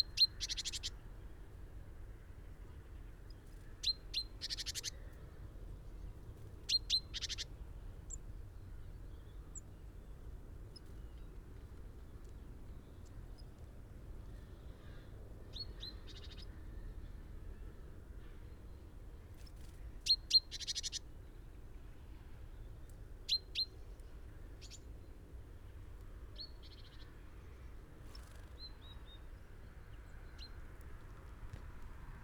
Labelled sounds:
Great Tit (Parus major)
- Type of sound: call